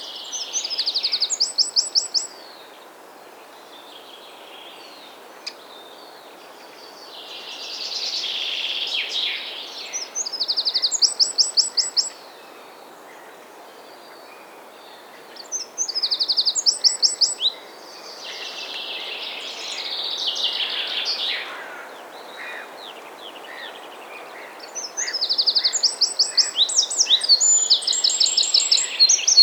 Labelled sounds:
Eurasian Wren (Troglodytes troglodytes)